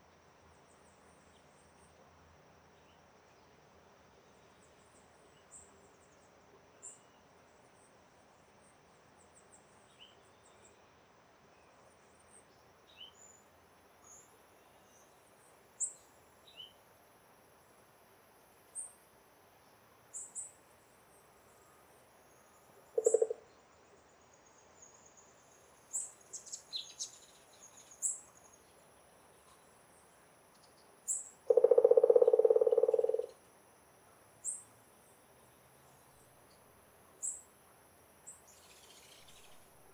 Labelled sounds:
Lineated Woodpecker (Dryocopus lineatus)
- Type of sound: drumming